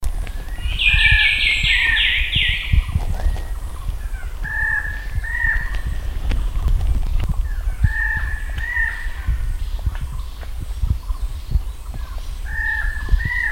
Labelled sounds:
Bronze-tailed Peacock-Pheasant (Polyplectron chalcurum)
- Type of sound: song
- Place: Danau Ranau, West Lampung, Lampung, Sumatra, Indonesia
- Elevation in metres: 1200
- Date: 2014-09-07 07:18